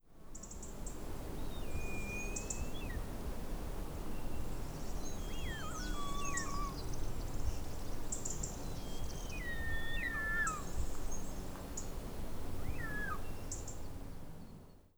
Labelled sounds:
Short-toed Snake Eagle (Circaetus gallicus)
- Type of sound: call, flight call
- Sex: female, male
- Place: La Guareña (near El Maderal), Zamora, Castile and León, Spain
- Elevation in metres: 900
- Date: 2024-03-22 14:26
- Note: Two birds were detected by their calls. They were observed making circular flights while vocalising. From the size difference, it would be a male and a female